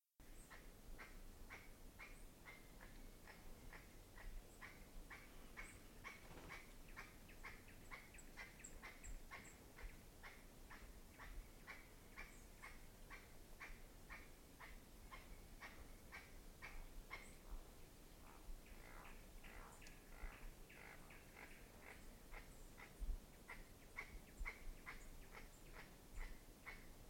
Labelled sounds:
White-throated Toucanet (Aulacorhynchus albivitta)
- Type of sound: song
- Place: SFF Iguaque, Chiquiza, Boyacá, Colombia
- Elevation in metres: 2700
- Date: 1998-02-25